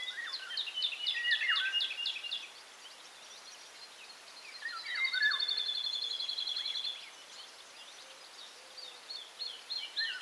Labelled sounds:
Woodlark (Lullula arborea)
- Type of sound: song